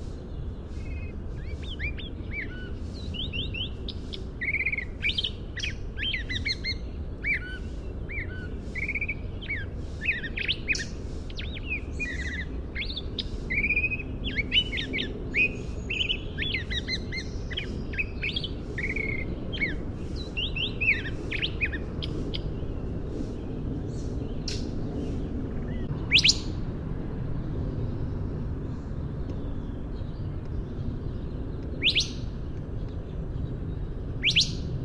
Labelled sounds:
Curve-billed Thrasher (Toxostoma curvirostre)